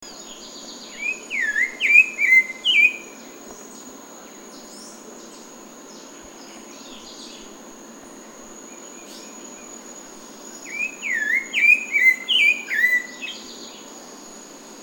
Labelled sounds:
Rufous-bellied Thrush (Turdus rufiventris)
- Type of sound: song
- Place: RPPN Estação Veracel, Porto Seguro, Bahia, Brazil
- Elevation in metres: 90
- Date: 2017-03-31 09:00
- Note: FCF2047 - Fonoteca Casa da Floresta